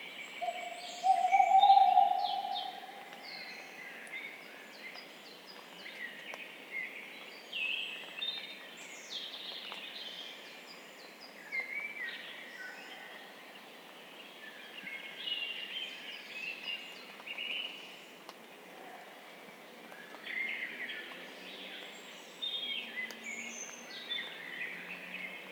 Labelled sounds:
Tawny Owl (Strix aluco)
- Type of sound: song